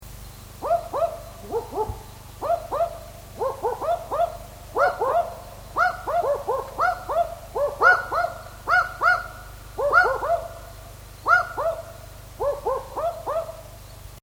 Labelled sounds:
Barking Owl (Ninox connivens)
- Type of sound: duet, song
- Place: Wildman River, Kakadu NP, NT, Australia
- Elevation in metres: 9
- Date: 1990-08-01 20:00